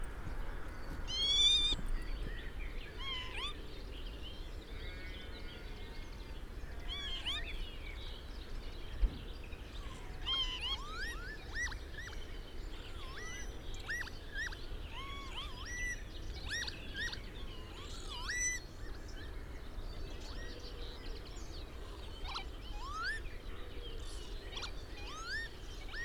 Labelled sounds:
Northern Lapwing (Vanellus vanellus)
- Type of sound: song
- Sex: male
- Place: Ryedale District (near Helperthorpe), North Yorkshire, England, United Kingdom
- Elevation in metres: 80
- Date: 2011-04-29 07:17
- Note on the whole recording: Lapwing display flight ... not filtered ... parabolic